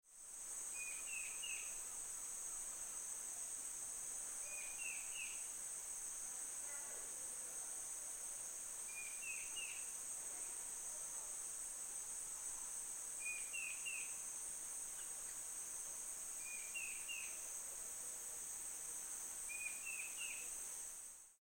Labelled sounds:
Peruvian Warbling Antbird (Hypocnemis peruviana)
- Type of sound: call
- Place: Tupana lodge, Amazonas, Brazil
- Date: 2009-07-12